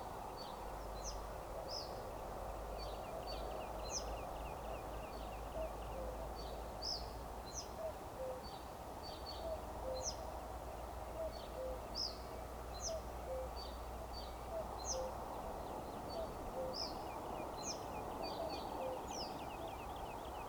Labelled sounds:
Common Reed Bunting (Emberiza schoeniclus)
- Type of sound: song